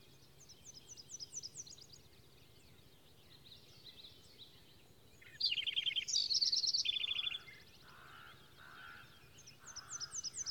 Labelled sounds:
Lincoln's Sparrow (Melospiza lincolnii)
- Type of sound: song